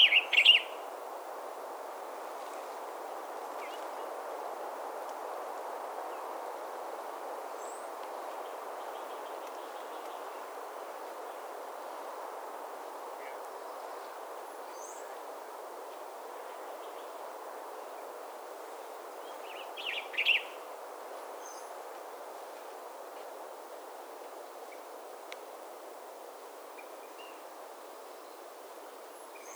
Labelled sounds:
Western Tanager (Piranga ludoviciana)